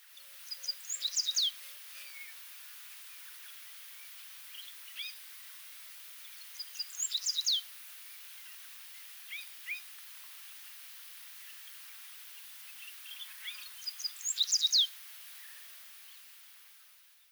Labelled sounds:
Gosling's Bunting (Emberiza goslingi)
- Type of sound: song
- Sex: male
- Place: Kati, Koulikoro, Mali
- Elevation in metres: 550
- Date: 2018-10-28 10:30